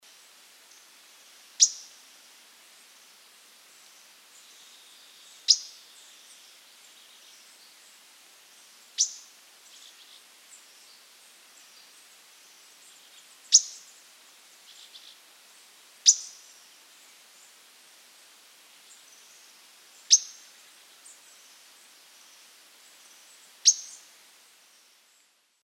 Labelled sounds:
Olive-green Tanager (Orthogonys chloricterus)
- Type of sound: call
- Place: Boraceia Biological Station, SP state, Brazil
- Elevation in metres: 825
- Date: 2000-06-01 16:30
- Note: Open area in montane forest. Single bird feeding at flowers of eucalyptus